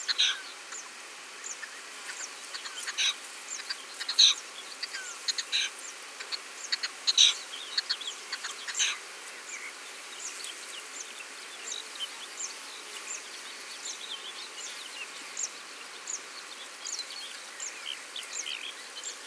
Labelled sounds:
Red-legged Partridge (Alectoris rufa)
- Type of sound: song
- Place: Île de Ré, France
- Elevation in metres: 0
- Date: 2019-05-12 08:00